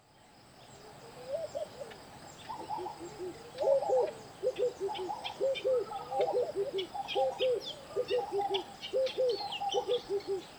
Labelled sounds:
Red-eyed Dove (Streptopelia semitorquata)
- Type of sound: song
- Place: Lagune de Somone (Nguekokhe), Senegal
- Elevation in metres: 0
- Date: 2017-10-20 08:00